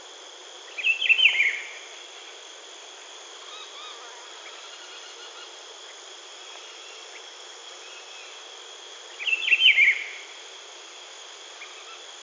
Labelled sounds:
Rufous-browed Peppershrike (Cyclarhis gujanensis)
- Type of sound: song
- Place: Silves, Amazonas, Brazil
- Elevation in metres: 30
- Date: 2013-07-09 14:30